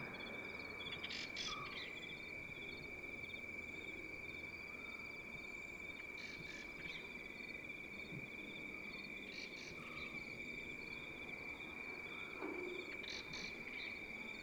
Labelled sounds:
Yemen Thrush (Turdus menachensis)
- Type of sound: call
- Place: ابها, Asir Principality, Aseer Province, Saudi Arabia
- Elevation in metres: 2600
- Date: 2024-03-02 17:30